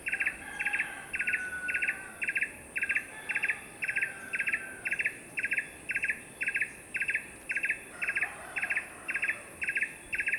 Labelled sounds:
Yellow-eared Barbet (Psilopogon australis)
- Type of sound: song
- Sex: male
- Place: Kondang merak, South Malang, East Java, Indonesia
- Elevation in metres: 1
- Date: 2017-09-10 07:15
- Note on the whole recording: Lowland, coastal, degraded forest, by a resort with much background noise